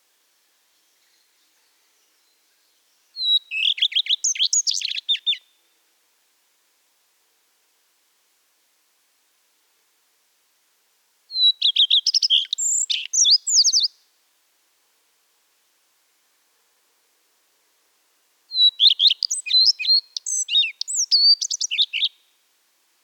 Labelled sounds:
Common Redstart (Phoenicurus phoenicurus)
- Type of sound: song